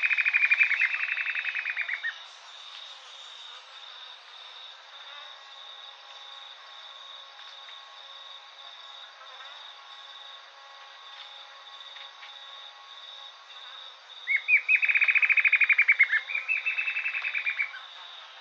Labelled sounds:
Ash-throated Antwren (Herpsilochmus parkeri)
- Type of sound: song